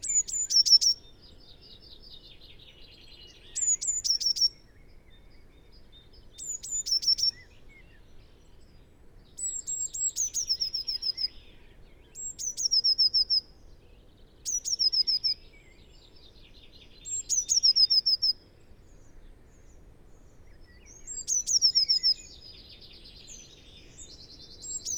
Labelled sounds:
Eurasian Blue Tit (Cyanistes caeruleus)
- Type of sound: song